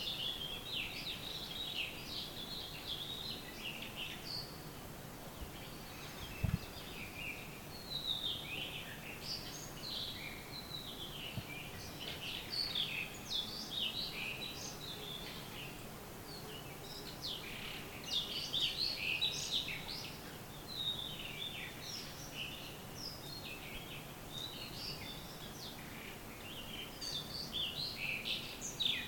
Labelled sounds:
Blue Rock Thrush (Monticola solitarius)
- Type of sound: song